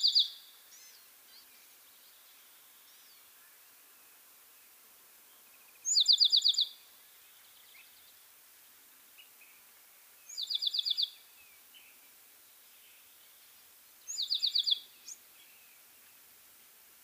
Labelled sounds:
Bewick's Wren (Thryomanes bewickii)
- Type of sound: song